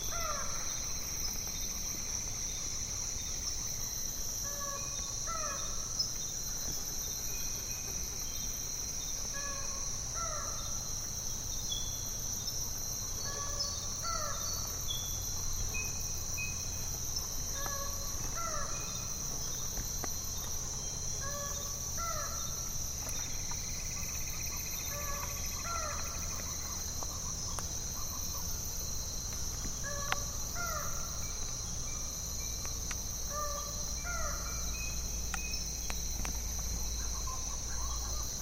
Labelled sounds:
Lined Forest Falcon (Micrastur gilvicollis)
- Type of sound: song
- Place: Iracema Falls, Presidente Figuereido, AM, Brazil
- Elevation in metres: 120
- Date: 2015-08-12 05:00
- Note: in terra firme forest